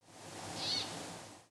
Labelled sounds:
Brambling (Fringilla montifringilla)
- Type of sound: flight call
- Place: Cordes-sur-Ciel, Tarn, Occitanie, France
- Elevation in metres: 280
- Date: 2021-10-10 07:45
- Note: High-pass filtered (1000Hz, 6dB). hd-p2 + clippy em272 + 30cm parabola